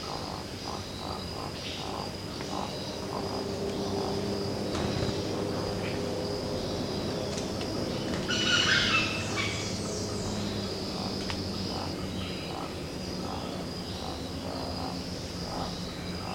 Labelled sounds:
Crimson-rumped Toucanet (Aulacorhynchus haematopygus)
- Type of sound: song